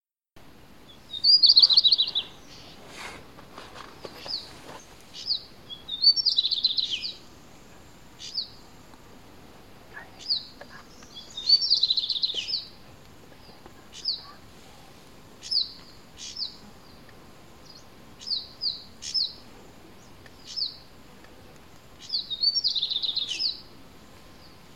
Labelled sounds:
Grey Bush Chat (Saxicola ferreus)
- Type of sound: call, song
- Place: San Ju, Doi Lang, Fang, Chiangmai, Thailand
- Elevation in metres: 1700
- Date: 2021-02-04 07:30